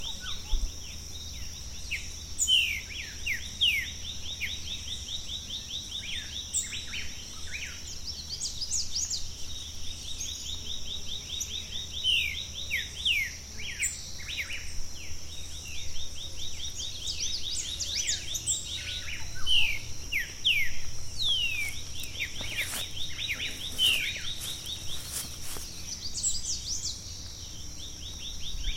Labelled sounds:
Streaked Saltator (Saltator striatipectus)
- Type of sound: song
- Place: Guaduas, Cundinamarca, Colombia
- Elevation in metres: 850
- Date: 2017-04-12 07:30